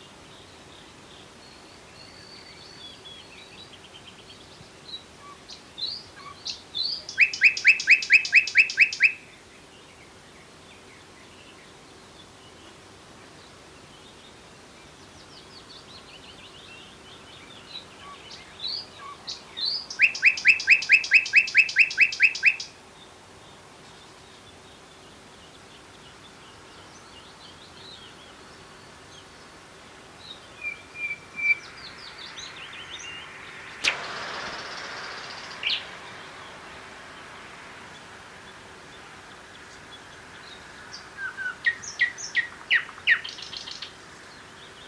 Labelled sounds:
Thrush Nightingale (Luscinia luscinia)
- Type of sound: song